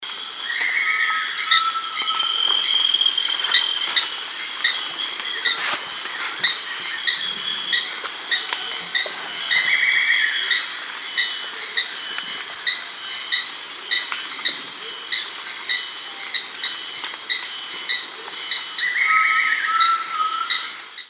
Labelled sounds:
Amazonian Barred Woodcreeper (Dendrocolaptes certhia)
- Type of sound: Song
- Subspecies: juruanus
- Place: Reserva Extrativista Alto Juruá. Pedra Pintada, Brazil
- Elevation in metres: 230
- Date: 1999-09-16 05:30